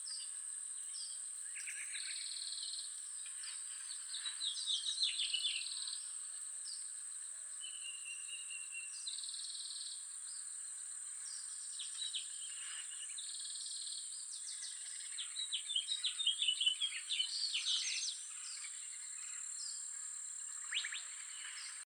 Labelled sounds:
Curve-billed Thrasher (Toxostoma curvirostre)
- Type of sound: call